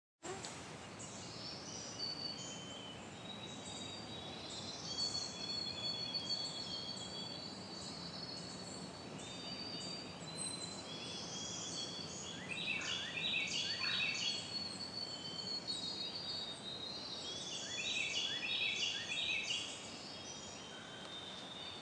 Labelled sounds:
Black-throated Green Warbler (Setophaga virens)
- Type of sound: song
- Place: Coldwater, DeSoto County, Mississippi, United States
- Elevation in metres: 90
- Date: 2015-04-18 09:30
- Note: Heard singing on nature trails at Arkabutla. Could not locate in the dense foliage